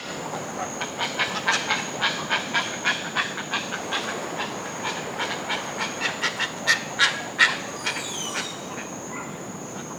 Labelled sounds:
Yellow-crowned Night Heron (Nyctanassa violacea)
- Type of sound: call
- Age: adult
- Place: Bragança, Para, Brazil
- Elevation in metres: 10
- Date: 2023-07-02 06:30